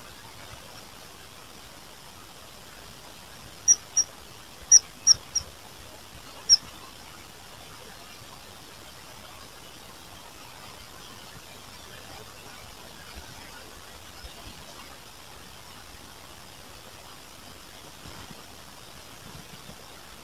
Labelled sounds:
Common Kingfisher (Alcedo atthis)
- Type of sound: call